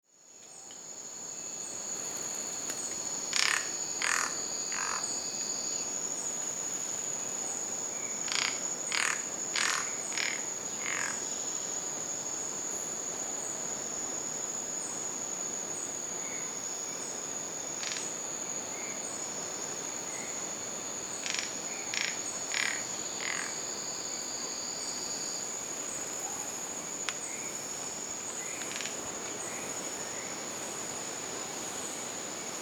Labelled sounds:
Guianan Toucanet (Selenidera piperivora)
- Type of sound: bill noise
- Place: Mont Itoupé, French Guiana
- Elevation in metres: 850
- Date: 2010-10-03
- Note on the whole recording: 2 males displaying